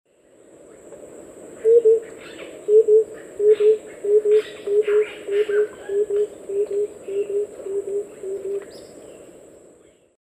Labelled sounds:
Gilded Barbet (Capito auratus)
- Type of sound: song
- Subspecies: punctatus
- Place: Sucumbíos: 'La Selva Jungle Lodge', n bank Río Napo, Ecuador
- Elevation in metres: 220